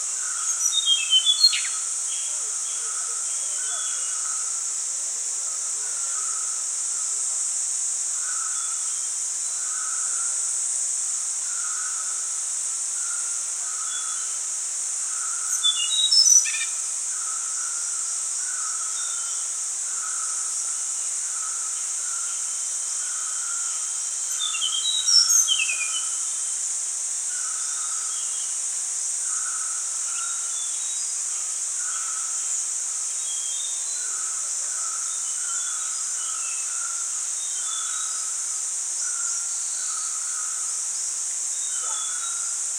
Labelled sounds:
Tickell's Blue Flycatcher (Cyornis tickelliae)
- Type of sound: song
- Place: Sinharaja, Sri Lanka
- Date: 2022-03-03 10:22
- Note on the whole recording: Low pass filter 7khz. Noisy cicadas